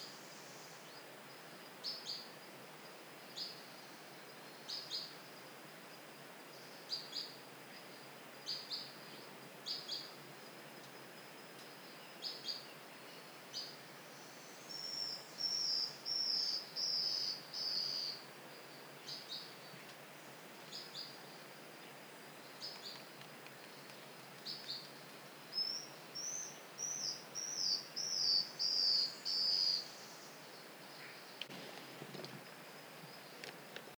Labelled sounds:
Scaled Antbird (Drymophila squamata)